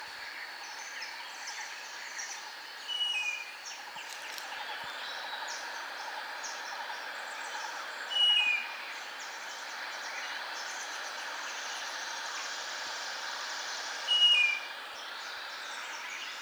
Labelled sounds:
Silver-breasted Broadbill (Serilophus lunatus)
- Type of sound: call, song
- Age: adult
- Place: THL. Petchaburi, Kaeng Krachan NP., Baan Krang Campsite., Thailand
- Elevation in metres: 320
- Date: 2023-02-08 07:45